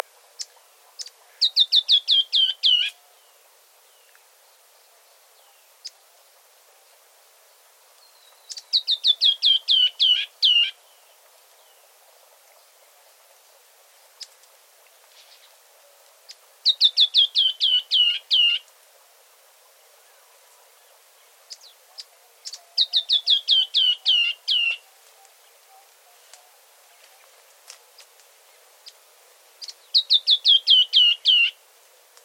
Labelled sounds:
Jerdon's Babbler (Chrysomma altirostre)
- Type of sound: song
- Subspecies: scindicum
- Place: Kot Qaim Khan, Ferozepur, Punjab, India
- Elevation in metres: 200
- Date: 2018-12-29 09:00